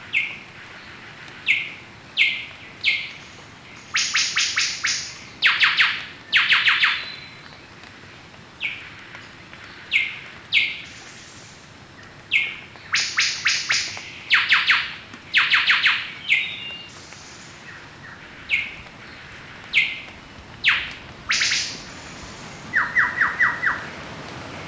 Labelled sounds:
Oriole Whistler (Pachycephala orioloides)
- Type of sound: song